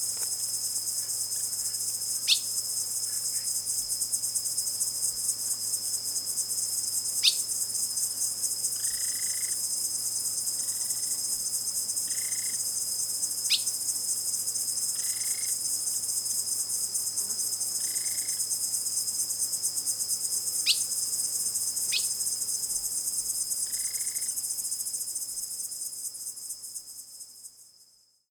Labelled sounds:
Ultramarine Grosbeak (Cyanoloxia brissonii)
- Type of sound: call